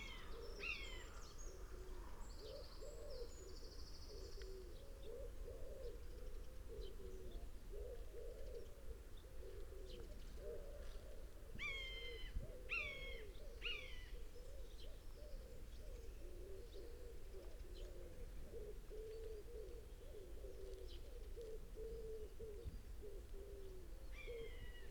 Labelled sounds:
Common Buzzard (Buteo buteo)